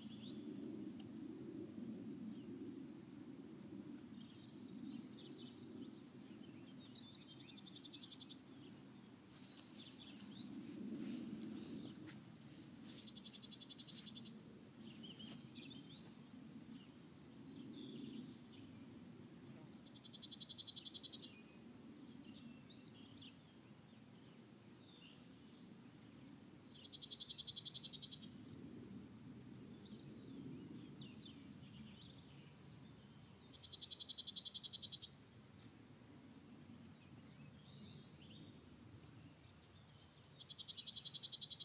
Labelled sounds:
Cirl Bunting (Emberiza cirlus)